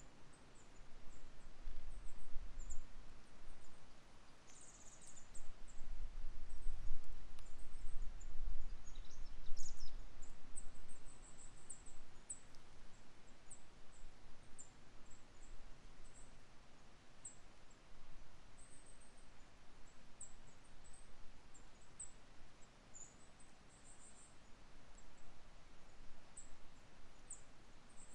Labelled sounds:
Grey Crested Tit (Lophophanes dichrous)